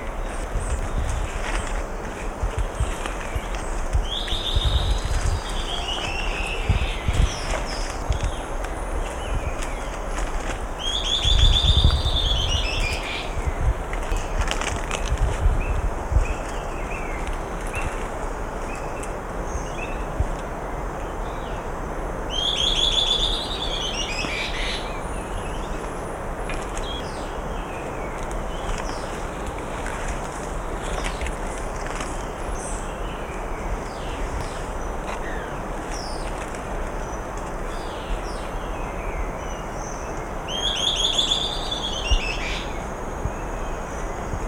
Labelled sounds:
Bicolored Antbird (Gymnopithys bicolor)
- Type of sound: song